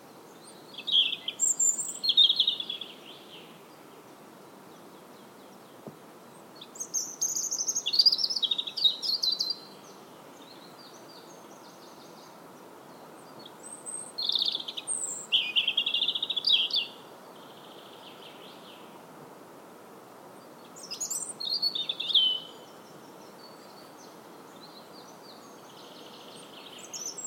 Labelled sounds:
European Robin (Erithacus rubecula)
- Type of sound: song